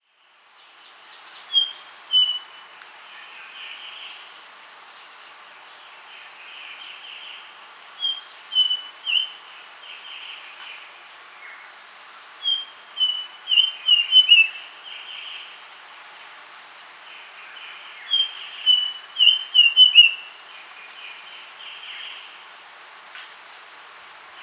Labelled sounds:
Pale Blue Flycatcher (Cyornis unicolor)
- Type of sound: song
- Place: Doi Lang West Slope, Doi Pha Hom Pok National Park, Fang, Chiang Mai, Thailand
- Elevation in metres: 1700
- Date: 2023-04-11 09:12